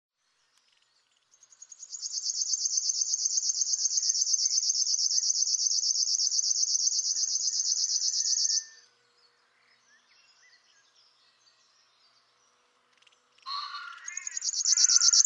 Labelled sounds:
River Warbler (Locustella fluviatilis)
- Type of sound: song
- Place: Het Zand, Koewacht, Terneuzen, Zeeland, Netherlands
- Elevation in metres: 0
- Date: 2021-06-09 05:50